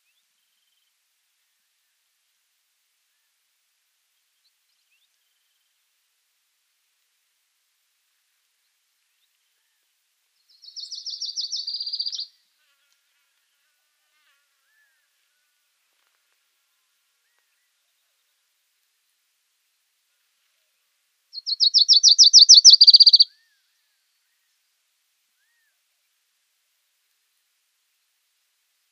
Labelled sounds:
Lucy's Warbler (Leiothlypis luciae)
- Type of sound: song